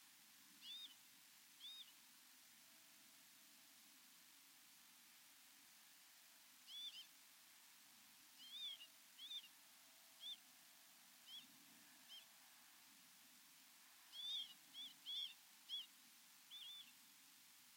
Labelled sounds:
Northern Lapwing (Vanellus vanellus)
- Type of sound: alarm call